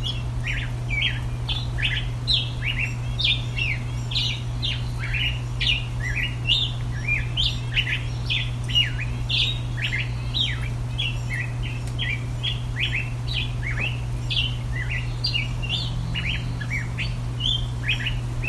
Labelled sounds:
Black-headed Grosbeak (Pheucticus melanocephalus)
- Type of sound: song